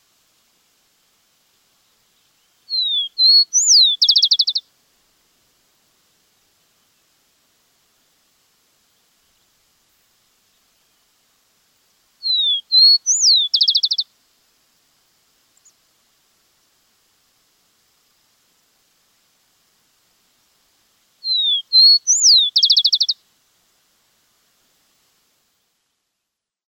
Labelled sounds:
Rufous-collared Sparrow (Zonotrichia capensis)
- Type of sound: song